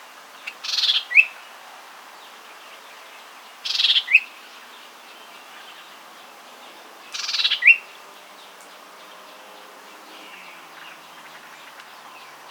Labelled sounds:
Common Iora (Aegithina tiphia)
- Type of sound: call